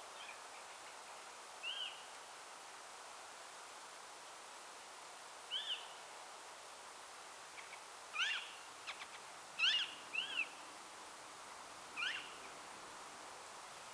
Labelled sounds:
Western Marsh Harrier (Circus aeruginosus)